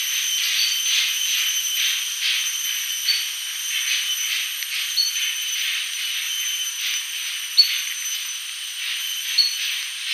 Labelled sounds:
Sakhalin Leaf Warbler (Phylloscopus borealoides)
- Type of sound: call
- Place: West Coast Park, Singapore
- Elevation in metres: 10
- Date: 2020-12-23 08:29